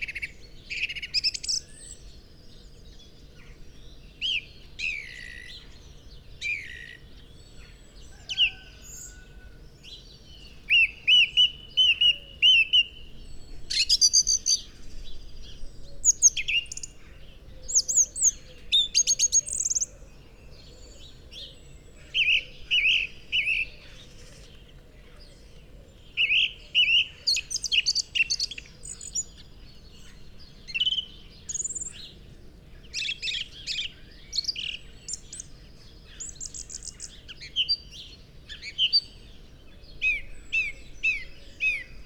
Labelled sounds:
Song Thrush (Turdus philomelos)
- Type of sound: song